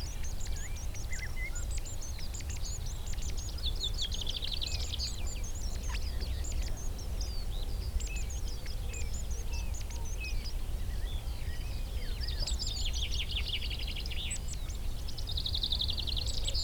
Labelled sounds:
Long-tailed Tit (Aegithalos caudatus)